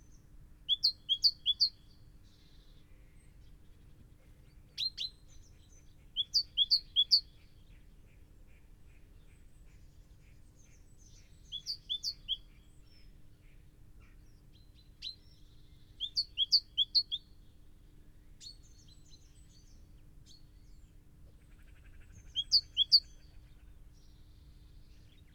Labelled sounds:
Great Tit (Parus major)
- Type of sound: call